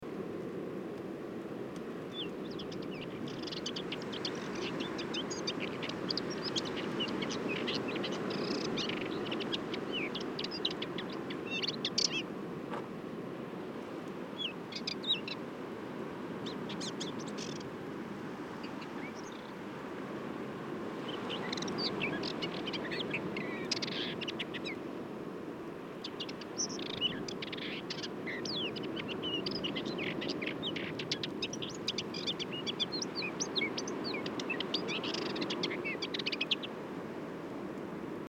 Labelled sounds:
Menetries's Warbler (Curruca mystacea)
- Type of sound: song
- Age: adult
- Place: Khawr Rawi, Oman
- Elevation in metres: 0
- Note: Wow! High on my list, bird present in the single bush on the wide beach